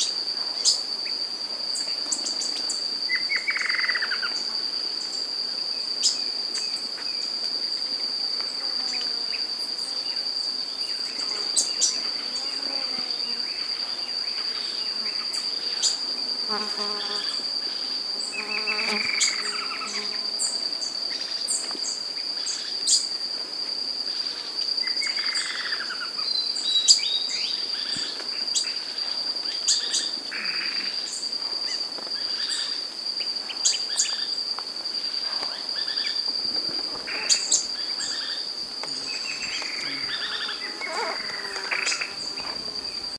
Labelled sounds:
Rufous-margined Antwren (Herpsilochmus rufimarginatus)
- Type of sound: song